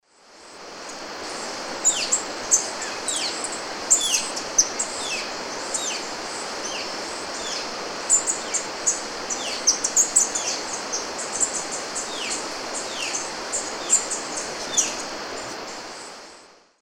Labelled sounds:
Rufous-crested Tanager (Creurgops verticalis)
- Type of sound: flight call, feeding and flight calls
- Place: Napo: 'Cabañas San Isidro', 1-2 km SW Cosanga, Ecuador
- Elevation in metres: 2050
- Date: 1998-08-02